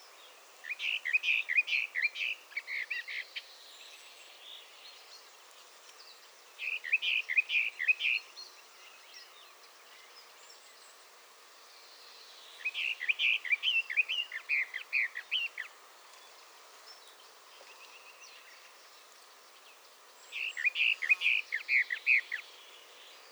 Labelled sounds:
Western Orphean Warbler (Curruca hortensis)
- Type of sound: song
- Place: Arrondissement de Prades (near Arboussols), Pyrénées-Orientales, Occitanie, Marcevol, France
- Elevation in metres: 600
- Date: 2022-05-10 09:26